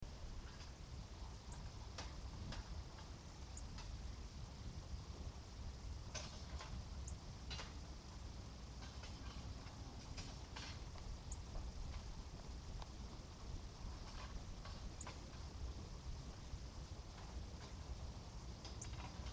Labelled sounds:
Little Bunting (Emberiza pusilla)
- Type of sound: call
- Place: Sangachoeling, West Sikkim, Sikkim, India
- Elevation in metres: 2200
- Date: 2016-02-18 09:02